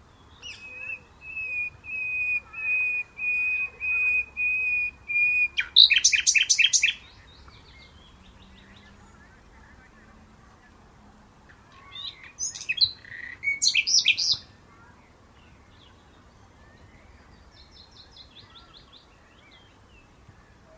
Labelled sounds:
Common Nightingale (Luscinia megarhynchos)
- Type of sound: song